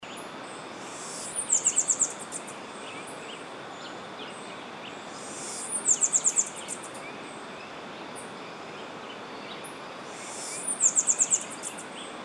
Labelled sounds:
Bananaquit (Coereba flaveola)
- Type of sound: song
- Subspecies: portoricensis
- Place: Casa Cubuy, El Yunque NP, Puerto Rico
- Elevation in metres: 400
- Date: 2009-04-04 06:20
- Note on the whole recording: Natural songs in montane, disturbed humid forest